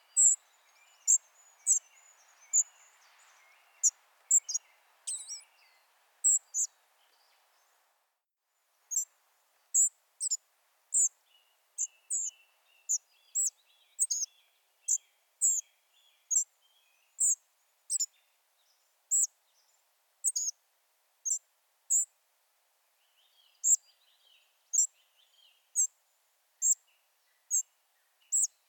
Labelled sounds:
Spotted Flycatcher (Muscicapa striata)
- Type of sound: song